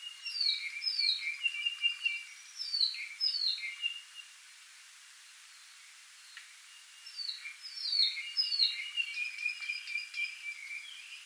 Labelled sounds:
Apapane (Himatione sanguinea)
- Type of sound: song
- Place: Alaka'i Swamp trail, Kaua'i, Hawaii, United States
- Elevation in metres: 1100
- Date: 2015-01-09 09:00